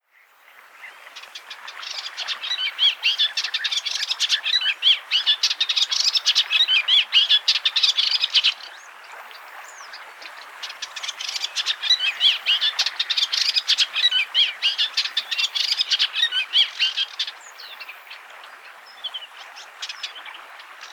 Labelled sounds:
Eastern Olivaceous Warbler (Iduna pallida)
- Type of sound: call, song
- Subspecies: elaeica
- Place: Kyzylkol lake, South Kazakhstan Region, Kazakhstan
- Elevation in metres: 340
- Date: 2015-05-25 16:00
- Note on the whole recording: song and two call types (tsek or tsik and churr)